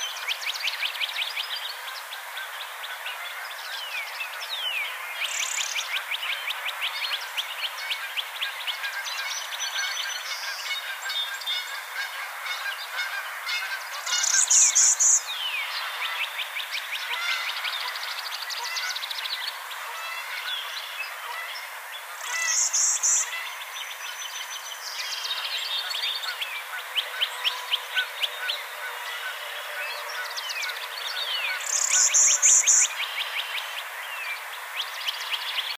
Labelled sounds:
Golden-winged Warbler (Vermivora chrysoptera)
- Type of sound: song